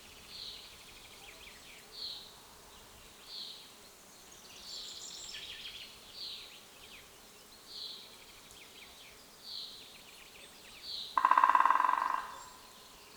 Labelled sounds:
Great Spotted Woodpecker (Dendrocopos major)
- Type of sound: drumming